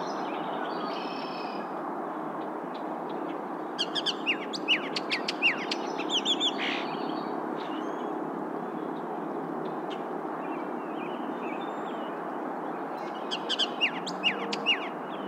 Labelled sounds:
Bullock's Oriole (Icterus bullockii)
- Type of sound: song